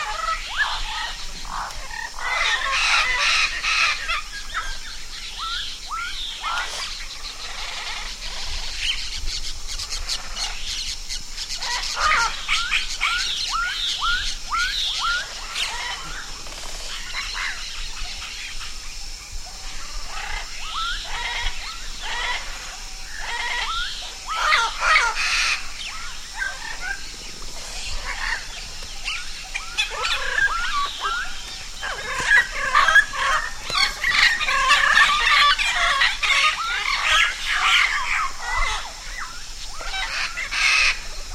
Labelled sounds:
Yellow-rumped Cacique (Cacicus cela)
- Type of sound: song